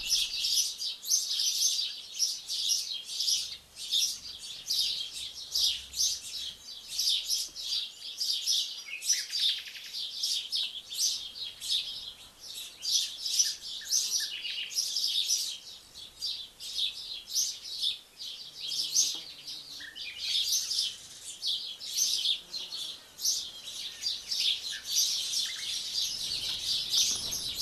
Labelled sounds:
House Sparrow (Passer domesticus)